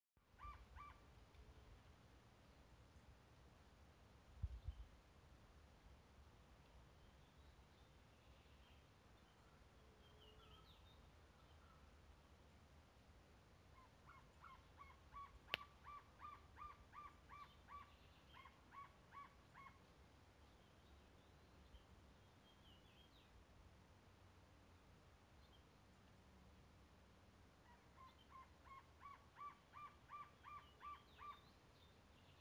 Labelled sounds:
Gartered Trogon (Trogon caligatus)
- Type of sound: call
- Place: Parque Natura, Xalapa, Ver., Mexico
- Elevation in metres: 1300
- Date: 2017-04-15 12:00